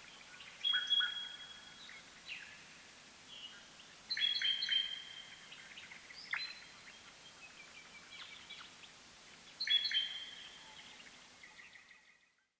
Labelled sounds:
White-fronted Honeyeater (Purnella albifrons)
- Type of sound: song